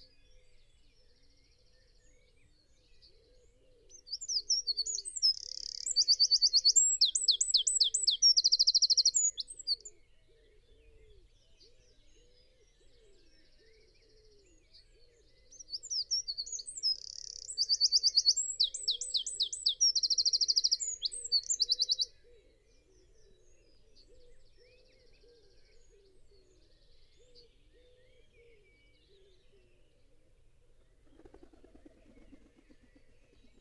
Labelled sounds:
Eurasian Wren (Troglodytes troglodytes)
- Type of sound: song